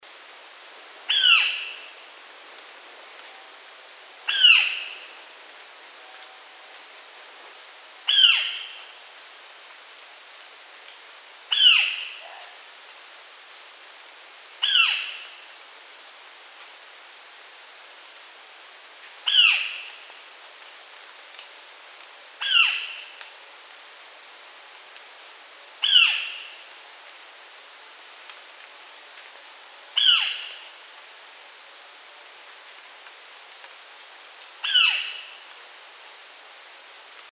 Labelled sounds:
White-bellied Woodpecker (Dryocopus javensis)
- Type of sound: call
- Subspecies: pectoralis
- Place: Trail to plateau, Samar National Park HQ, Eastern Visayas, Philippines
- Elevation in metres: 260
- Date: 2020-02-23 11:21